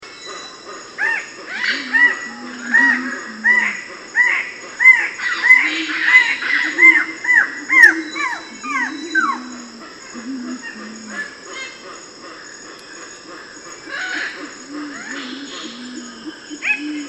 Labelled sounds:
Red Bird-of-paradise (Paradisaea rubra)
- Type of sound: display
- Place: Batanta Island, Papua Barat, Indonesia
- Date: 2009-07-24